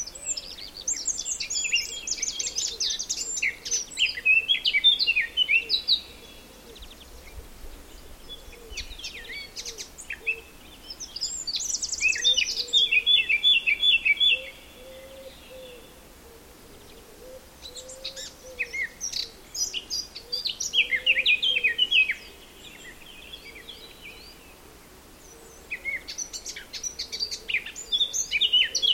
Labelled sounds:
Eurasian Blackcap (Sylvia atricapilla)
- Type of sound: song